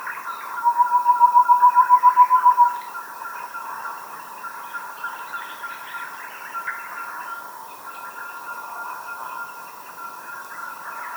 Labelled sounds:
Blue-headed Crested Flycatcher (Trochocercus nitens)
- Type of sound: song